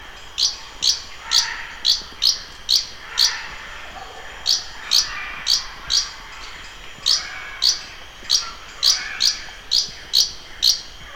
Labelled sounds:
Rufous-bellied Antwren (Isleria guttata)
- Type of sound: call
- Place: Lower Rio Caura area, Bolivar, Venezuela
- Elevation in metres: 50
- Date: 1997-03-25 07:00
- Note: ID certainty 80%. (Archiv. tape 57 side B track 8 seq. D)